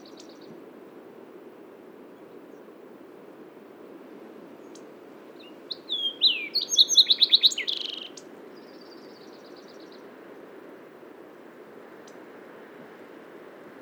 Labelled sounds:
Thick-billed Fox Sparrow (Passerella megarhyncha)
- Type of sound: song